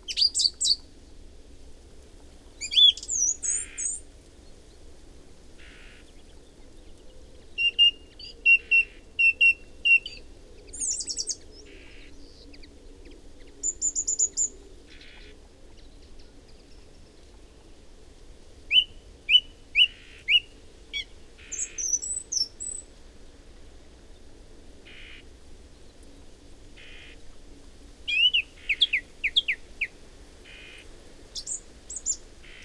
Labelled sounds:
Song Thrush (Turdus philomelos)
- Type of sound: song